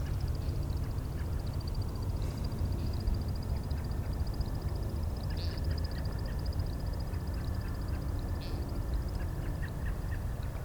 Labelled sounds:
American Woodcock (Scolopax minor)